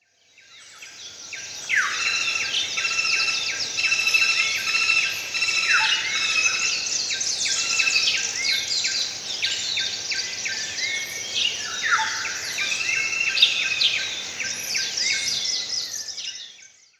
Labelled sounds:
Black-rumped Flameback (Dinopium benghalense)
- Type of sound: call
- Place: Bardia National Park, Bheri, Mid-Western Region, Nepal
- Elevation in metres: 180
- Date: 2013-03-14 16:00